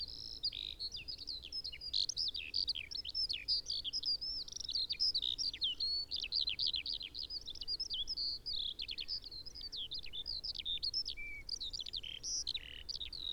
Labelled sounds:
Eurasian Skylark (Alauda arvensis)
- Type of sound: song
- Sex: male
- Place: Ryedale District (near West Lutton), North Yorkshire, England, United Kingdom
- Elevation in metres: 110
- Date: 2015-07-06 06:41